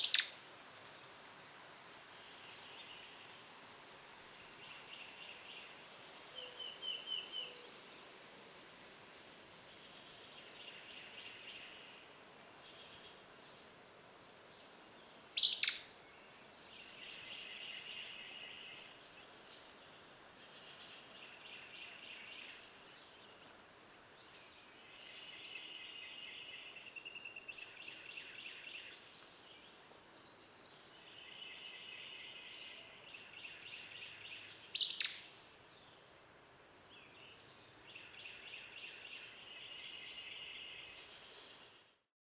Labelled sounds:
Acadian Flycatcher (Empidonax virescens)